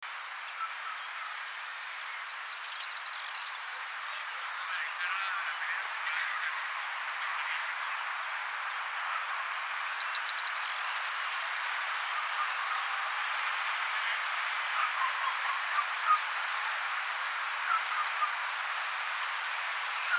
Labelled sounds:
Corn Bunting (Emberiza calandra)
- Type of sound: song
- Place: Los Rodeos, Tenerife, Canary Islands, Spain
- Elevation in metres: 500
- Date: 2010-03-10 14:17